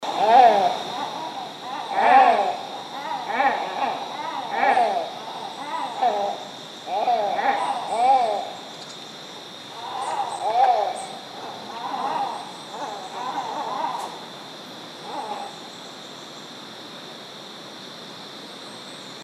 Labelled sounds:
Rufous Hornbill (Buceros hydrocorax)
- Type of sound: call
- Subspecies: semigaleatus
- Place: Ulot River, Paranas, Samar National Park, Eastern Visayas, Philippines
- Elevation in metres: 140
- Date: 2020-02-25 15:53
- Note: [Southern Rufous Hornbill B. mindanensis] At least five individuals including two immatures